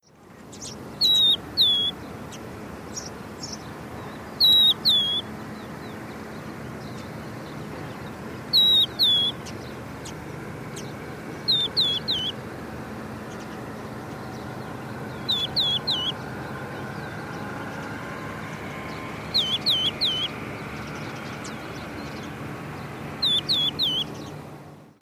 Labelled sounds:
Crested Lark (Galerida cristata)
- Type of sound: song
- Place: Abu Dhabi, Abu Dhabi, United Arab Emirates
- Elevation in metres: 0
- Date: 2018-04-26 07:00